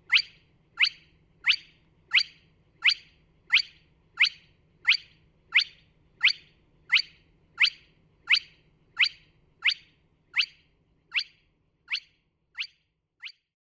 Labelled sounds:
Spotted Crake (Porzana porzana)
- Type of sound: song